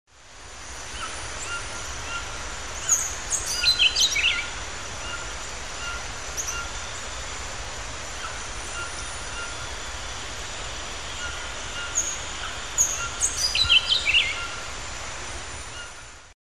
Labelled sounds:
Buff-throated Saltator (Saltator maximus)
- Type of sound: call, song
- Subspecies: maximus
- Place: Saint-Eugène, Petit Saut lake, French Guiana
- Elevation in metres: 50
- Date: 1995-02-16 07:45